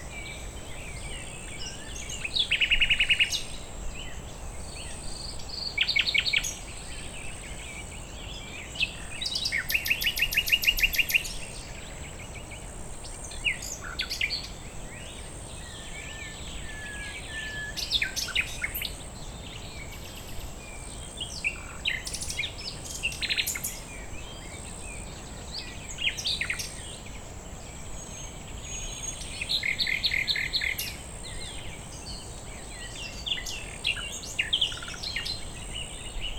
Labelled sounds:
Common Nightingale (Luscinia megarhynchos)
- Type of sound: song